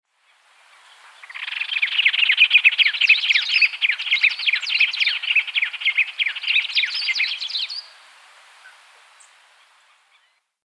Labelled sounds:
White-rumped Tanager (Cypsnagra hirundinacea)
- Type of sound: song
- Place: Laguna Blanca, San Pedro, Paraguay
- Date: 2000-06-11